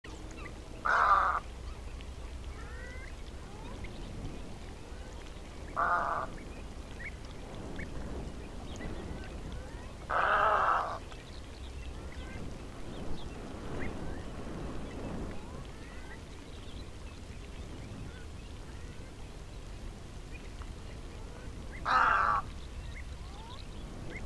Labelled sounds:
Little Egret (Egretta garzetta)
- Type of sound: call
- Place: salinas de bonanza, sanlúcar de barrameda, cádiz, andalucía, Spain
- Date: 2016-06-18